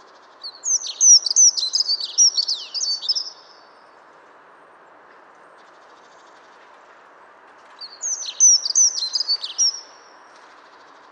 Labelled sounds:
Dunnock (Prunella modularis)
- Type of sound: song